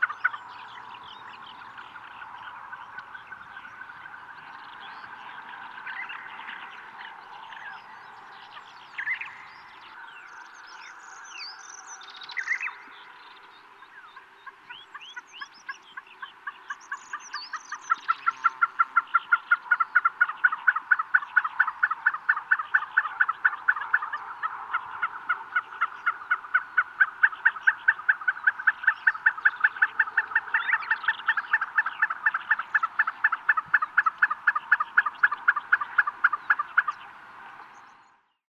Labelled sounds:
Przevalski's Partridge (Alectoris magna)
- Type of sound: song